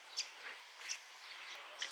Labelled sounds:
Eurasian Tree Sparrow (Passer montanus)
- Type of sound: flight call
- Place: Saint-Laurent-d'Aigouze, Gard, Occitanie, France
- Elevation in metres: 0
- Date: 2017-08-05 07:00